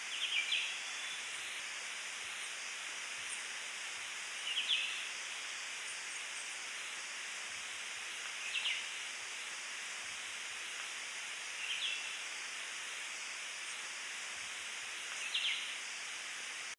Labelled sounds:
Chivi Vireo (Vireo chivi)
- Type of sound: song